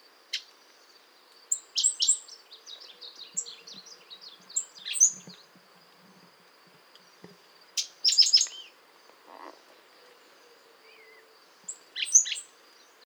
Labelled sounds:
Five-striped Sparrow (Amphispizopsis quinquestriata)
- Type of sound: song